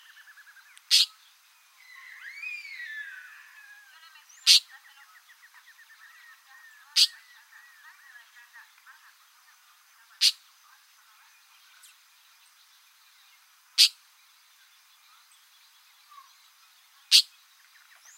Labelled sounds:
White-banded Mockingbird (Mimus triurus)
- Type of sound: call
- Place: Lomas de Arena, Santa Cruz, Bolivia
- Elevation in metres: 420
- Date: 2015-05-01 07:30